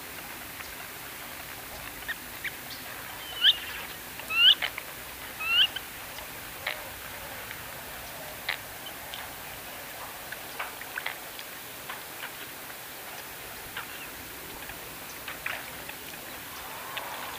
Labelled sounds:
Black-necked Grebe (Podiceps nigricollis)
- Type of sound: call